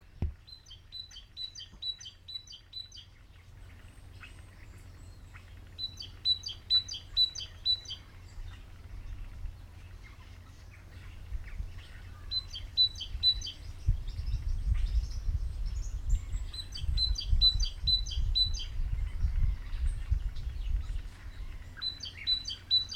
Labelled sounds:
Great Tit (Parus major)
- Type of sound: song
- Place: Eğirdir, Eğirdir, Isparta, Turkey
- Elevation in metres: 900
- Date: 2022-09-17 10:30